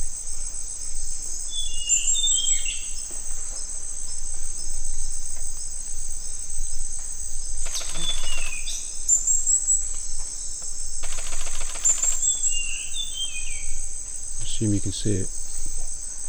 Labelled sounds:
Sulawesi Blue Flycatcher (Cyornis omissus)
- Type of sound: call